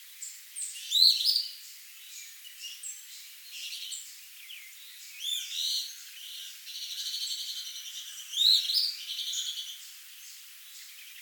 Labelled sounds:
Eastern Phoebe (Sayornis phoebe)
- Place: Hendrix Habitat - Fairview, Williamson County, Tennessee, United States
- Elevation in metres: 260
- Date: 2020-10-06 07:00